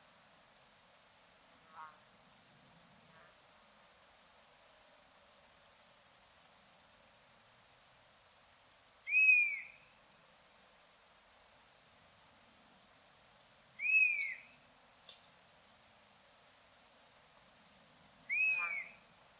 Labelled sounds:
European Honey Buzzard (Pernis apivorus)